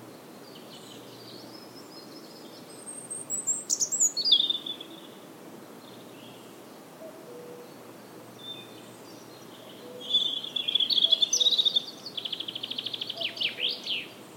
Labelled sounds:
European Robin (Erithacus rubecula)
- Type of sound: song